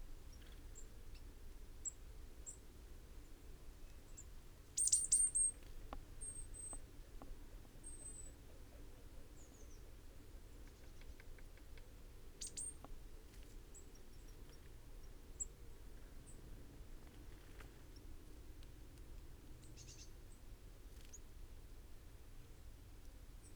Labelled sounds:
Great Tit (Parus major)
- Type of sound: call
- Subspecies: newtoni
- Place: Ryedale District (near Helperthorpe), North Yorkshire, England, United Kingdom
- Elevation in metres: 80
- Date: 2021-09-11 07:07